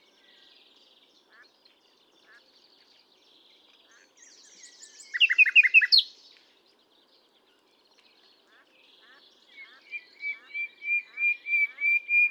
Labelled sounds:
Common Nightingale (Luscinia megarhynchos)
- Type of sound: song